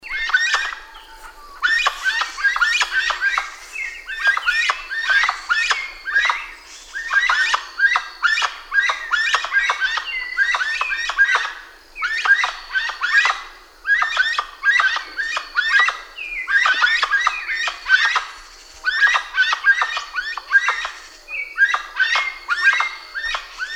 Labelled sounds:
Grey-headed Chachalaca (Ortalis cinereiceps)
- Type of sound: call
- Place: Puntarenas, Costa Rica
- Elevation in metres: 1400
- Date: 2013-05-30 14:30
- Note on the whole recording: loud calls by several birds high in tree